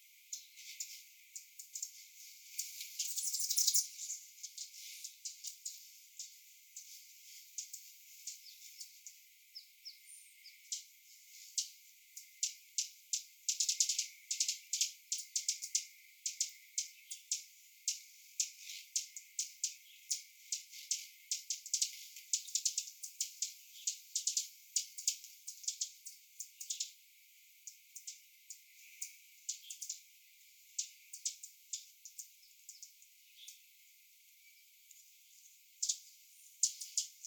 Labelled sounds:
Anna's Hummingbird (Calypte anna)
- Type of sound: call